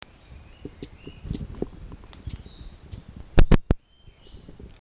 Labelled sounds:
Greenish Puffleg (Haplophaedia aureliae)
- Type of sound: Call
- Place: La Lana, San Pedro de los Milagros, Antioquia, Colombia
- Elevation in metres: 2650